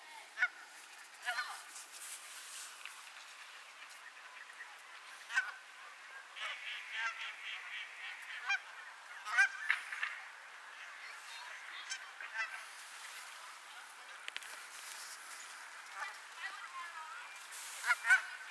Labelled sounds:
Cackling Goose (Branta hutchinsii)
- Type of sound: call
- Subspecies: hutchinsii
- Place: Edora Park (near Fort Collins), Larimer County, Colorado, United States
- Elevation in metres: 1500
- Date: 2020-11-17 16:22